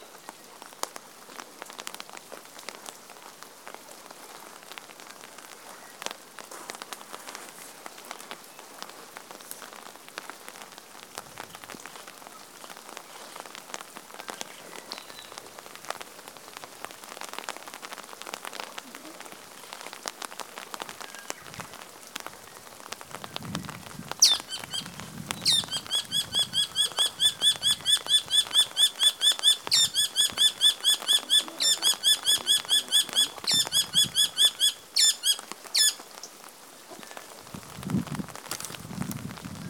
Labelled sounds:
South Island Saddleback (Philesturnus carunculatus)
- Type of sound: song